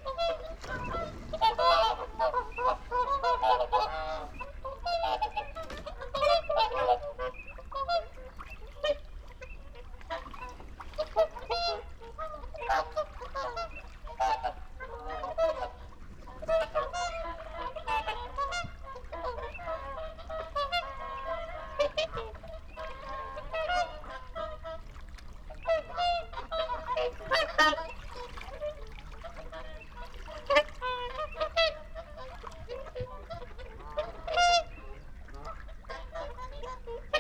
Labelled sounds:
Whooper Swan (Cygnus cygnus)